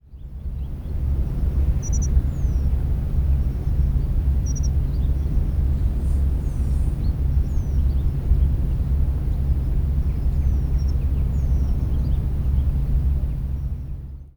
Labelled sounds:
Eurasian Penduline Tit (Remiz pendulinus)
- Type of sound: flight call
- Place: Vlissingen telpost Nolle, Netherlands
- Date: 2023-09-27 09:02